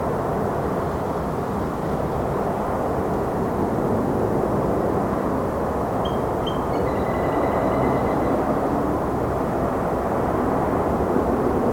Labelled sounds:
Little Grebe (Tachybaptus ruficollis)
- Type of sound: nocturnal flight call
- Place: Great Britain (near Shirley), West Midlands, England, United Kingdom
- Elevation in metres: 130
- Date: 2020-05-06 23:00
- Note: No modifications to the recording have been made. The recording was made over a suburban housing estate during a night recording session